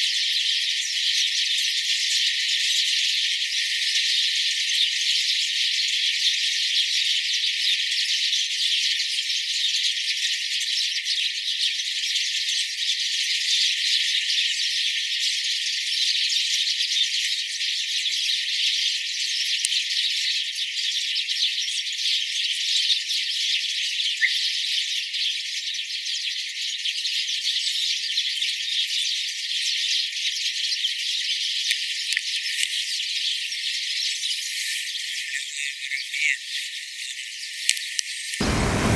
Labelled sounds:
Eurasian Tree Sparrow (Passer montanus)